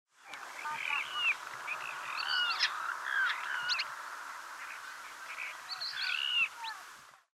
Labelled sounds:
Rouget's Rail (Rougetius rougetii)
- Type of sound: call
- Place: Sanetti Plateau, Bale mountains, Ethiopia
- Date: 2015-12-10 6:30